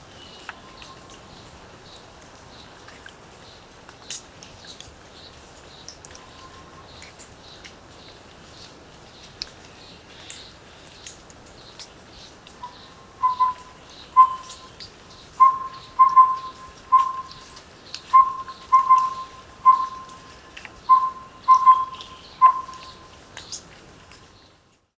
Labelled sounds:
Collared Owlet (Taenioptynx brodiei)
- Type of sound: song